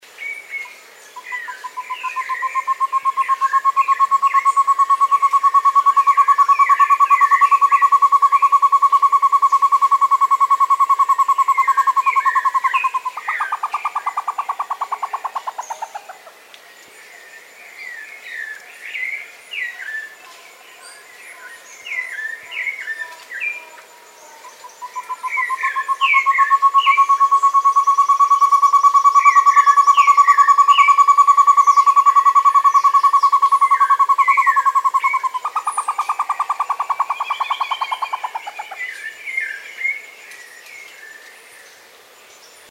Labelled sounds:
Short-tailed Antthrush (Chamaeza campanisona)
- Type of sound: song
- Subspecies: campanisona
- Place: Serra de Baturité, Ceará, Brazil
- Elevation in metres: 1050
- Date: 2006-01-07 12:15
- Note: Apparently the nominate race, but the song is different - longer with a distinctive ending